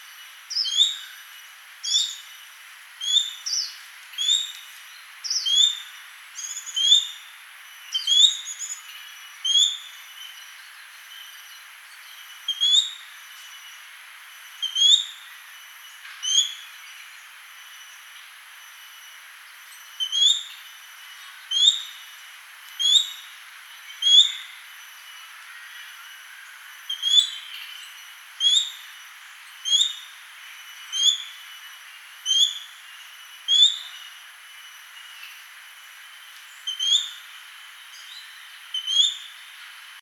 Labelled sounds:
Crested Goshawk (Accipiter trivirgatus)
- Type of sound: call